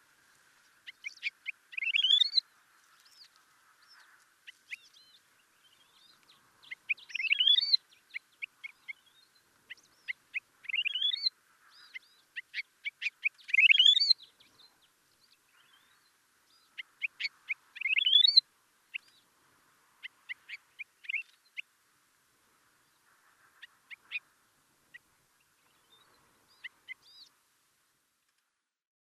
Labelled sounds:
Large-billed Lark (Galerida magnirostris)
- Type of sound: song